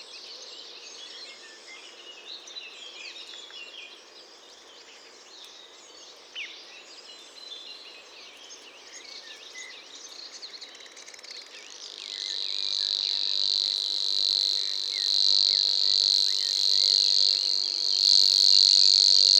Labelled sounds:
Savi's Warbler (Locustella luscinioides)